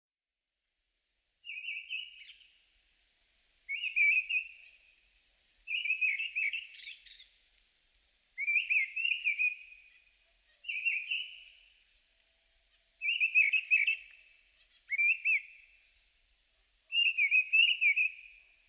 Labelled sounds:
Mistle Thrush (Turdus viscivorus)
- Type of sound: song
- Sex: male
- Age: adult
- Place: La Moraña (near Moraleja de Matacabras), Ávila, Castilla y León, Spain
- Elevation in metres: 800
- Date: 2021-02-07 11:30
- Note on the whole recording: Bird perched on a pinus tree. Habitat: mixed island forest of Pinus pinea and Quercus ilex